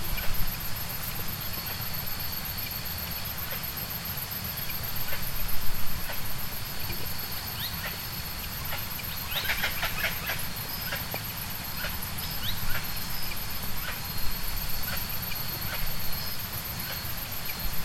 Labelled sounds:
Colombian Chachalaca (Ortalis columbiana)
- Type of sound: call
- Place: Angostura, Antioquia, Colombia
- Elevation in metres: 1900
- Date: 2016-04-08 18:00
- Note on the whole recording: An individual calling at forest edge. Recording distance was 20 meters. Cut was amplified (4 db)